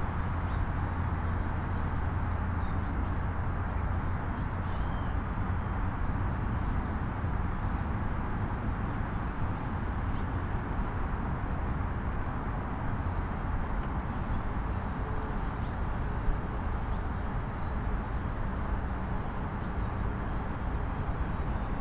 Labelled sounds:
Anaxipha exigua
- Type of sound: calling song